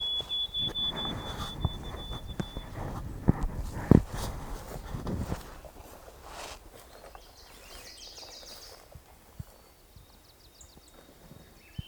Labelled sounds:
White-throated Sparrow (Zonotrichia albicollis)
- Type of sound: song
- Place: Tumbler Ridge, Canada
- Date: 2016-06-11 09:45
- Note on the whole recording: Song type: Lascending. Stroph Type: Doublet